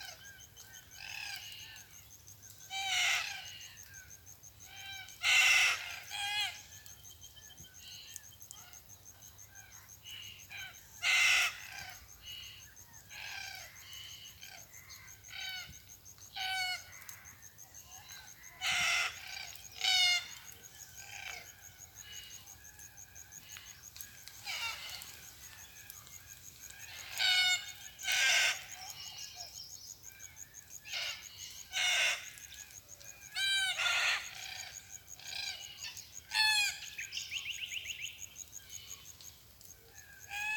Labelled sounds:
Red-tailed Black Cockatoo (Calyptorhynchus banksii)
- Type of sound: call